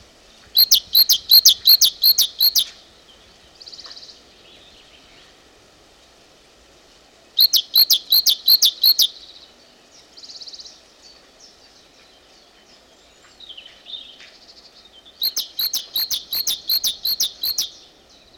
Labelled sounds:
Great Tit (Parus major)
- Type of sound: aberrant, song
- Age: adult
- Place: Arrondissement de Bergerac (near Le Buisson-de-Cadouin), Dordogne, Nouvelle-Aquitaine, France
- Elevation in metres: 190
- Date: 2024-04-21 10:00